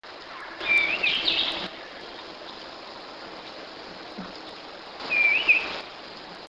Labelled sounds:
Black-capped Becard (Pachyramphus marginatus)
- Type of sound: song
- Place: Reserva Natural da Vale - Linhares, Espirito Santo, Brazil
- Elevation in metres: 50
- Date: 2009-01-21 08:15